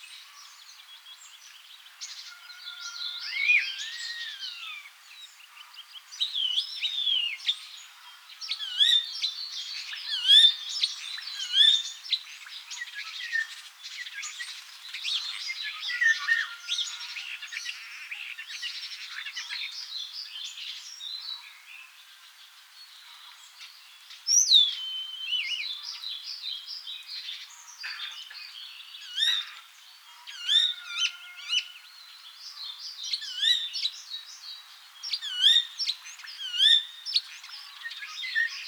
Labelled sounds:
Common Starling (Sturnus vulgaris)
- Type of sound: song